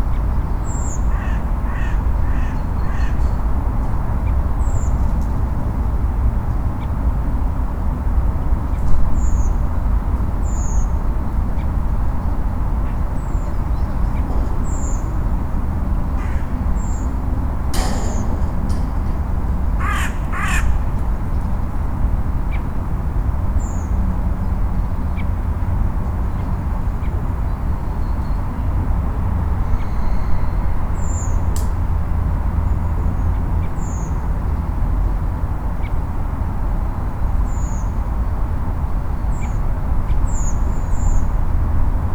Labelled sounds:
Redwing (Turdus iliacus)
- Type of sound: call
- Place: Dziki Park Angielski na Gocławiu (near Warszawa), Warszawa, Mazowieckie, Poland
- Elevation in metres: 80
- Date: 2024-03-15 08:30
- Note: morning, town park